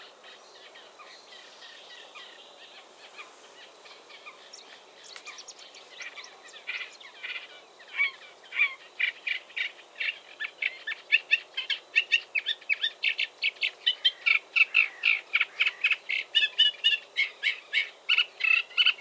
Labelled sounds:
Eurasian Reed Warbler (Acrocephalus scirpaceus)
- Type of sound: song